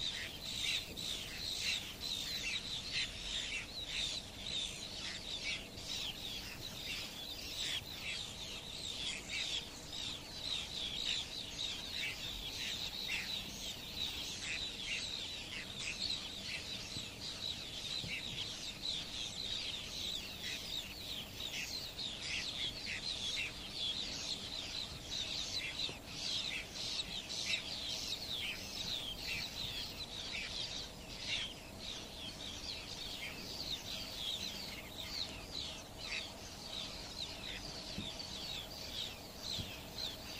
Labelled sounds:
Whiskered Tern (Chlidonias hybrida)